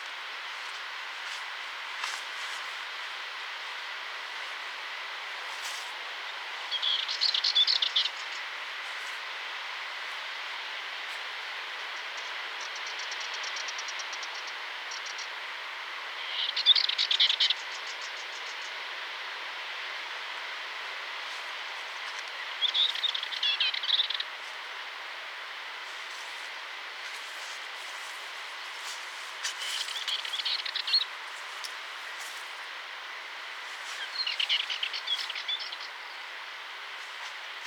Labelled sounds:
Dartford Warbler (Curruca undata)
- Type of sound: song